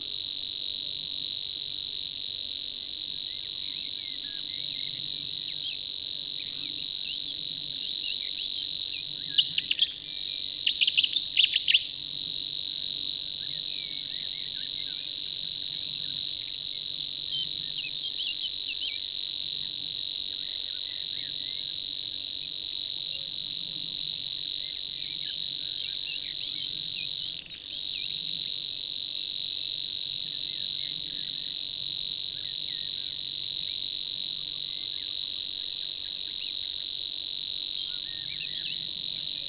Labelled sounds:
Savi's Warbler (Locustella luscinioides)
- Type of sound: song